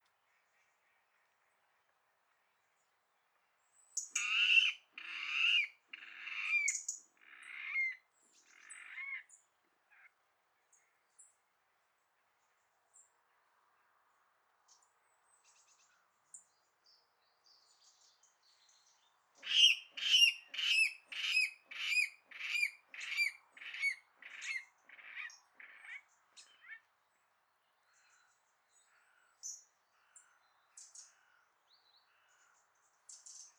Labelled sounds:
Water Rail (Rallus aquaticus)
- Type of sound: call
- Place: Hensies, Hainaut, Région wallonne, Belgium
- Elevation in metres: 20
- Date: 2015-10-23 09:30